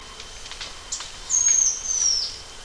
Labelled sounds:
Greenish Elaenia (Myiopagis viridicata)